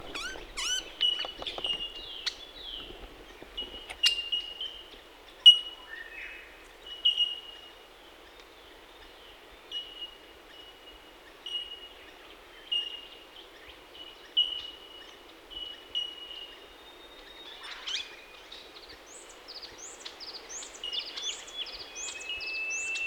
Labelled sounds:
Bell Miner (Manorina melanophrys)
- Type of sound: call
- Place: Yerranderie, Wollondilly Shire Council, New South Wales, Australia
- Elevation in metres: 600
- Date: 2016-11-26 08:00